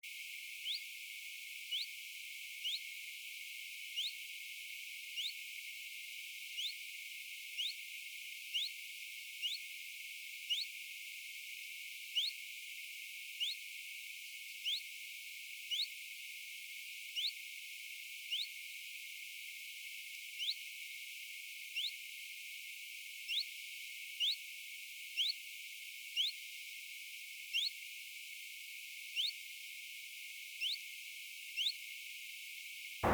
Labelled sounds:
Common Chiffchaff (Phylloscopus collybita)
- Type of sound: call
- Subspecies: abietinus
- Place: Elbrusskiy rayon, Kabardino-Balkarskaya Republits, Russian Federation
- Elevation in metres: 1600
- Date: 2016-10-12 16:30